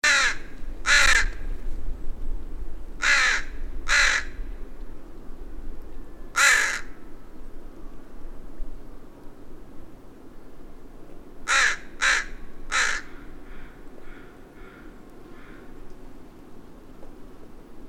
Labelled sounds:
American Crow (Corvus brachyrhynchos)
- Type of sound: call
- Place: Sharp Rd, Tofino, British Columbia, Canada
- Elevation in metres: 10
- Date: 2014-05-01 12:00